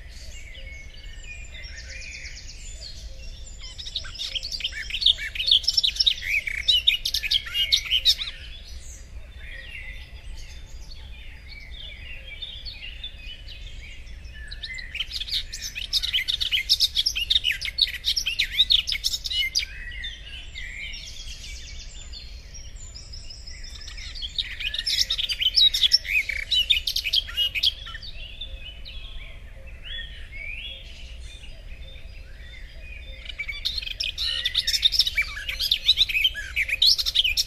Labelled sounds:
Garden Warbler (Sylvia borin)
- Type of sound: song